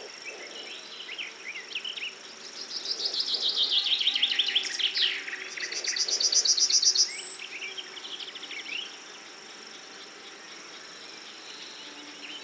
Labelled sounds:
Yellowhammer (Emberiza citrinella)
- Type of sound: song